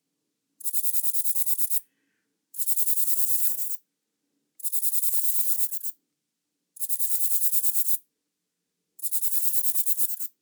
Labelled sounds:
Catalan Saddle Bush-cricket (Sorapagus catalaunicus)